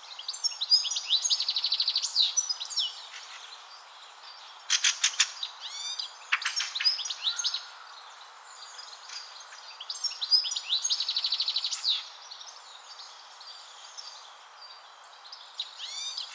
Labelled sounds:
European Goldfinch (Carduelis carduelis)
- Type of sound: song